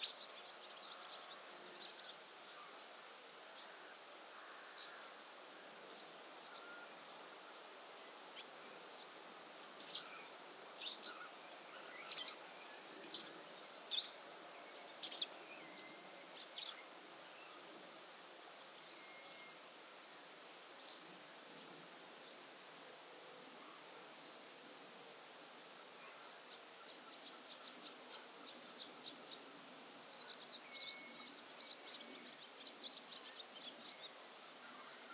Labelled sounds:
Barn Swallow (Hirundo rustica)